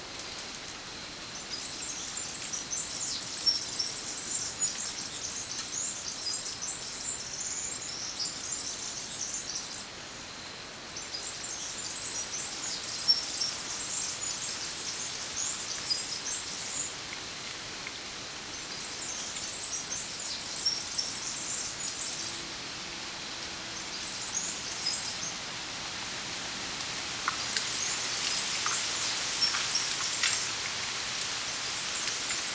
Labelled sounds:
European Serin (Serinus serinus)
- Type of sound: song
- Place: Santiago (near Tavira), Tavira, Faro, Portugal
- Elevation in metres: 10
- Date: 2019-04-04 18:51
- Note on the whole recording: Zoom H1n - Built-in microphones Dia ventoso. Windy day